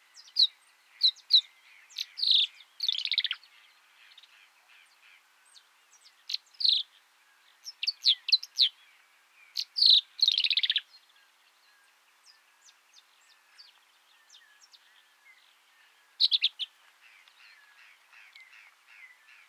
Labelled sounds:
Brown-chested Martin (Progne tapera)